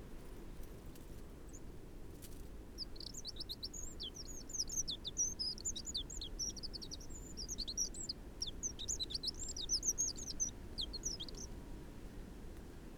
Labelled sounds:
Eurasian Wren (Troglodytes troglodytes)
- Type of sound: subsong